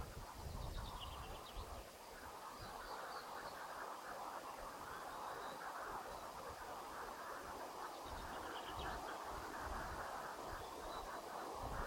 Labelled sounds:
Semicollared Flycatcher (Ficedula semitorquata)
- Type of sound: song